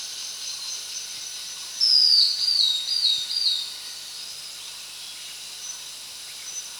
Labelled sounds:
Long-tailed Broadbill (Psarisomus dalhousiae)
- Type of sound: song
- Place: Bishop Trail (near Fraser's Hill), Pahang, Malaysia
- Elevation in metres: 1300
- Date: 1988-04-04 13:00
- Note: Between Bishop's House and Station Punai